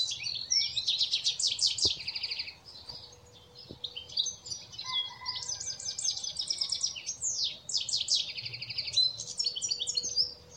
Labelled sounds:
European Goldfinch (Carduelis carduelis)
- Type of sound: song